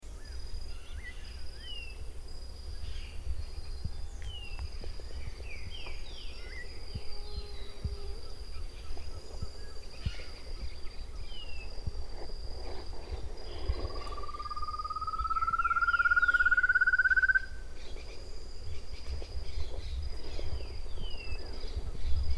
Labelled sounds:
Blue-naped Chlorophonia (Chlorophonia cyanea)
- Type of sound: song
- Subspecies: cyanea
- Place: Forestal Belga (Cruce Caballero), San Pedro, Misiones, Argentina
- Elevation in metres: 420
- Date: 2019-10-19 10:00
- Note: BLL533-65 "AVES ARGENTINAS/AOP Inventario Fauna"